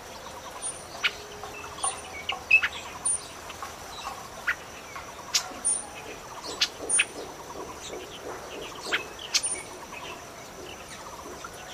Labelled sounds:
Brown-headed Thrush (Turdus chrysolaus)